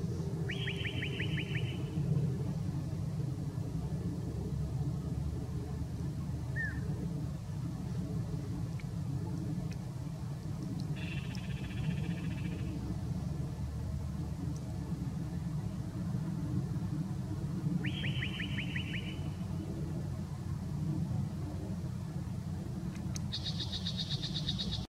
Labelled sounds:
Yellow-breasted Chat (Icteria virens)